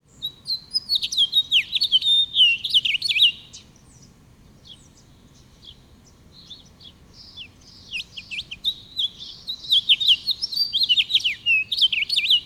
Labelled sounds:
House Finch (Haemorhous mexicanus)
- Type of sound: song
- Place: Toronto, Toronto Division, Ontario, Canada
- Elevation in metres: 120
- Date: 2019-04-04 07:00